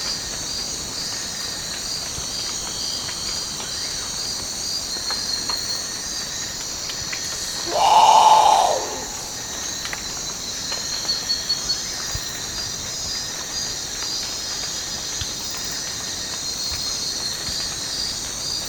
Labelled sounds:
Great Potoo (Nyctibius grandis)
- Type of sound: song